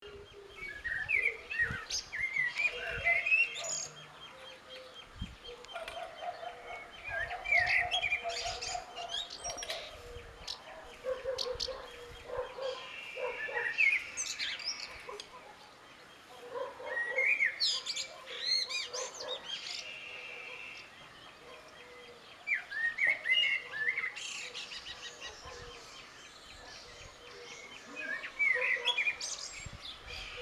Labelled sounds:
Common Blackbird (Turdus merula)
- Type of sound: song
- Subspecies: merula
- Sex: male
- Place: Toky, Pidvolochys'kyi district, Ternopil's'ka oblast, Ukraine
- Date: 2016-05-15 19:42